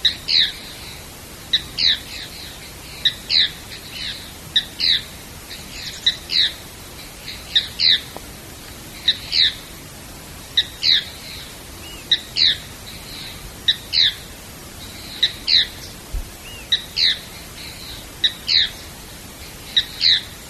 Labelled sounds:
White-browed Tapaculo (Scytalopus superciliaris)
- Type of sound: song